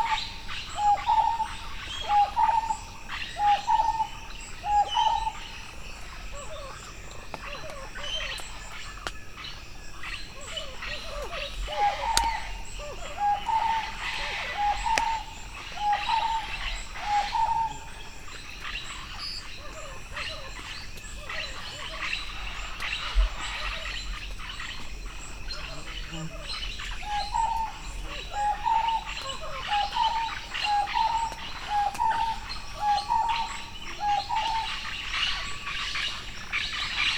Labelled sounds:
Starred Wood Quail (Odontophorus stellatus)
- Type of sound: song